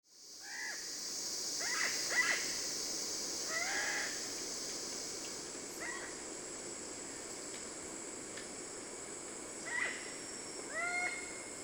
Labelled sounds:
Eclectus Parrot (Eclectus roratus)
- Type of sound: call
- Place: Lolobata National Park, Binagara Halmahera, Indonesia
- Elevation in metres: 190
- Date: 2015-01-06 17:40